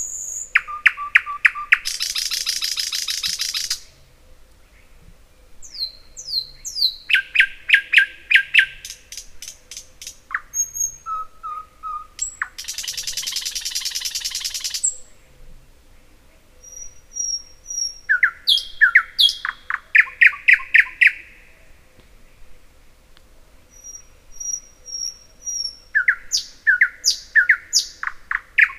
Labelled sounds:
Thrush Nightingale (Luscinia luscinia)
- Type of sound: song